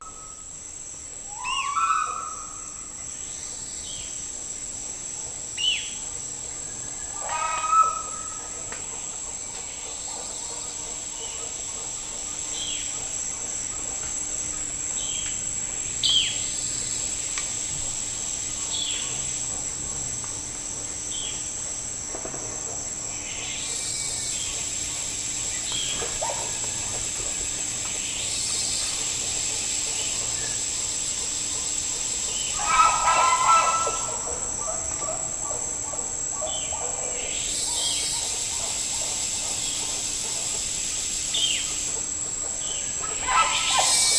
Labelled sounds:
Spix's Guan (Penelope jacquacu)
- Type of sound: call, song
- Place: PNN Chiribiquete, Solano, Caquetá, Colombia
- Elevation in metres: 350
- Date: 2001-02-01